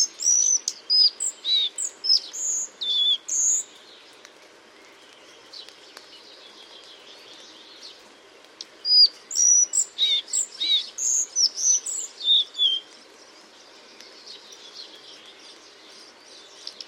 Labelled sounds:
Collared Flycatcher (Ficedula albicollis)
- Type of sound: song